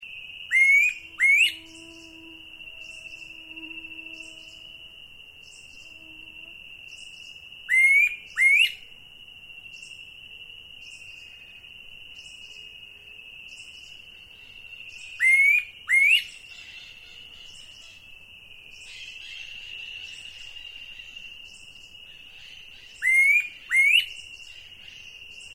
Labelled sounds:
Santa Marta Antpitta (Grallaria bangsi)
- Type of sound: song
- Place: San Lorenzo National Parks station, Santa Marta Mountains, Colombia
- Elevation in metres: 2150
- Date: 2013-06-25 09:00